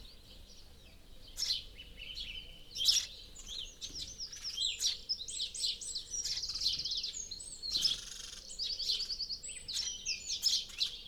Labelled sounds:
Eurasian Tree Sparrow (Passer montanus)
- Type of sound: call